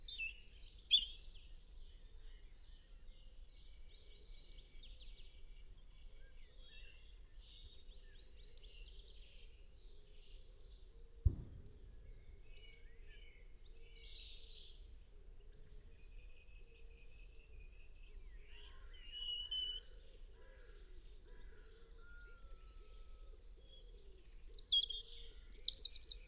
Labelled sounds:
European Robin (Erithacus rubecula)
- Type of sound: song
- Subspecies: melophilus
- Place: Ryedale District (near West Lutton), North Yorkshire, England, United Kingdom
- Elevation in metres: 100
- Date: 2018-04-08 06:38